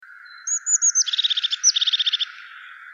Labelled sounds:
European Crested Tit (Lophophanes cristatus)
- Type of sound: call
- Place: Knyszyn Forest (near Cieliczanka), Podlaskie Voivodeship, Poland
- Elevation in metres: 150
- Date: 2014-03-14 09:00